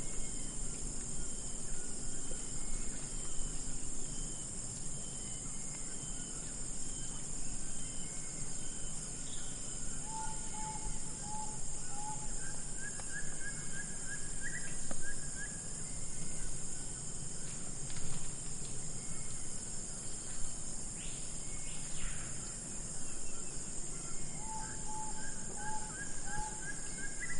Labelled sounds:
Alta Floresta Antpitta (Hylopezus whittakeri)
- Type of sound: song